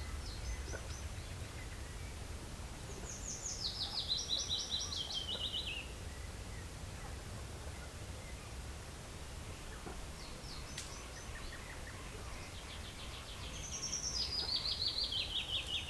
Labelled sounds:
Willow Warbler (Phylloscopus trochilus)
- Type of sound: song